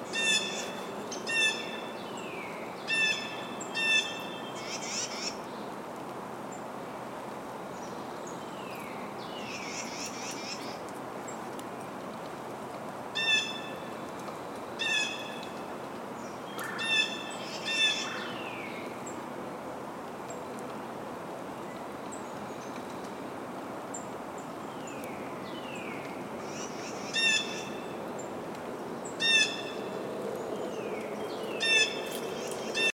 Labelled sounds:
Blue Jay (Cyanocitta cristata)
- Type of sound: song